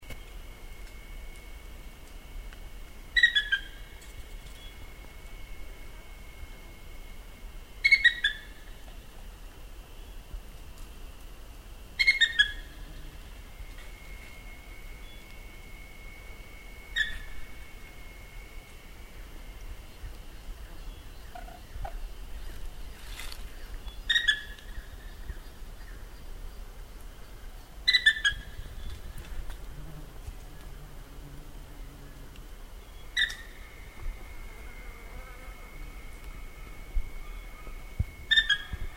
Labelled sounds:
Flammulated Bamboo Tyrant (Hemitriccus flammulatus)
- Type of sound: call
- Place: São José do Rio Claro, Mato Grosso, Brazil
- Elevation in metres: 300
- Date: 2018-09-23 11:30